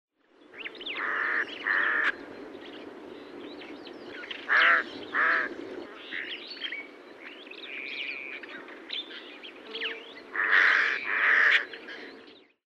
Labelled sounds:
Somali Crow (Corvus edithae)
- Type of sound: call
- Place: Liben plain, Ethiopia
- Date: 2015-12-13 10:30